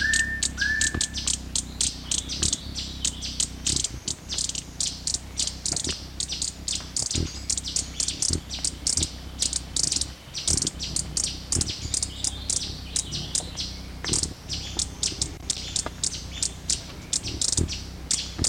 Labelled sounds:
Speckled Hummingbird (Adelomyia melanogenys)
- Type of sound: call